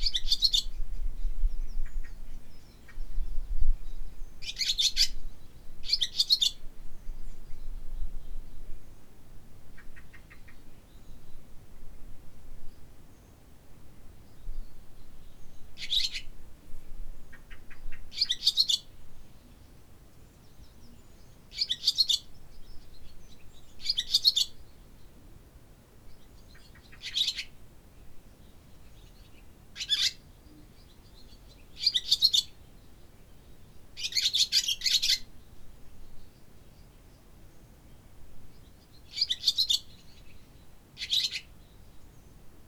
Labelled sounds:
Barn Swallow (Hirundo rustica)
- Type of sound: call